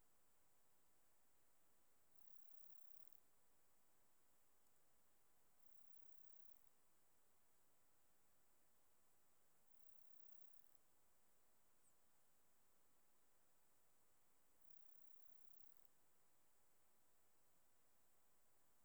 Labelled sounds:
Iberian Bush-cricket (Platycleis iberica)
- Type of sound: calling song